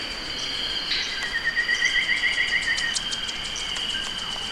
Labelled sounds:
Rusty-breasted Antpitta (Grallaricula ferrugineipectus)
- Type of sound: song
- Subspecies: ferrugineipectus
- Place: Palmichal area, Carabobo, Venezuela
- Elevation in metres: 600
- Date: 2003-07-22 18:30
- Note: ID certainty 100%. (Archiv. tape 171 side A track 45 seq. A)